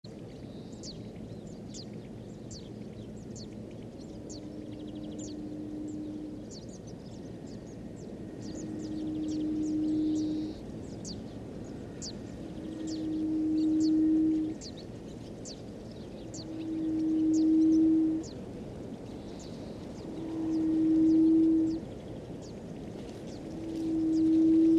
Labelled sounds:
Common Buttonquail (Turnix sylvaticus)
- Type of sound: song
- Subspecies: sylvaticus
- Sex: female
- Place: sidi moussa-oualidia, el jadida, marruecos, Morocco
- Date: 2017-06-22
- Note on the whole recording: Sesión 7 de canto de una hembra de torillo. El día 19 acudimos a una localidad donde cantaba una hembra muy activa que además se cambiaba mucho de sitio para cantar. El día 22 volvimos a repetir lugar por si había más de una hembra o era un solo ejemplar muy vocal. Nunca se puede confirmar totalmente pero parecía haber un solo territorio ocupado por hembra que en este caso fue grabada en un cañaveral, de ahí el ruido que se oye al agitar el viento las plantas. Seguramente, entonces, estas voces corresponden a la misma hembra del día 19 de junio. El torillo andaluz tiene una interesante inversión en los papeles sexuales poco frecuente en las aves, ya que la hembra, que es más colorida y casi un tercio mayor que el macho, canta y defiende el territorio mientras que él es quien incuba y cuida de los polluelos